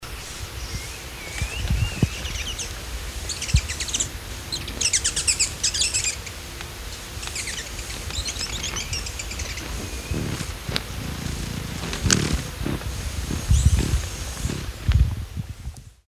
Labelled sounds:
Amazilia Hummingbird (Amazilis amazilia)
- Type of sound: call
- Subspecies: dumerilii
- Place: El Oro: El Cubo, Arenillas Ecological Reserve, Ecuador
- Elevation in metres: 30
- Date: 2002-08-03 14:20